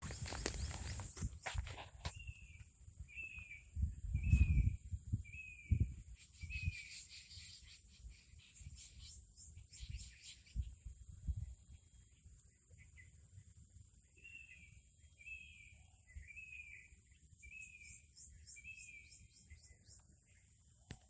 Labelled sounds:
Grey-bellied Cuckoo (Cacomantis passerinus)
- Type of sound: call
- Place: Bistupur, Bardhaman, West Bengal, India
- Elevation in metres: 80
- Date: 2017-05-10 10:26